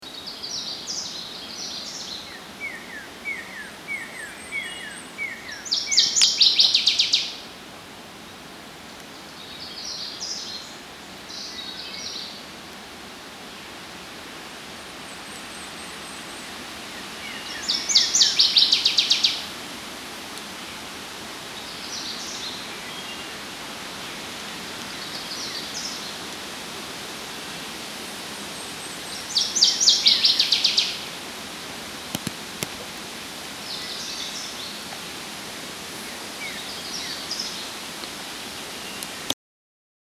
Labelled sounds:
Northern Waterthrush (Parkesia noveboracensis)
- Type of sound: song
- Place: Concord, Middlesex County, Massachusetts, United States
- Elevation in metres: 60
- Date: 2014-06-15 07:39